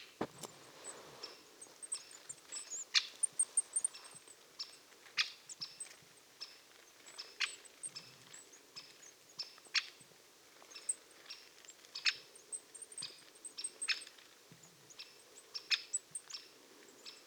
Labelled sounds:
Great Spotted Woodpecker (Dendrocopos major)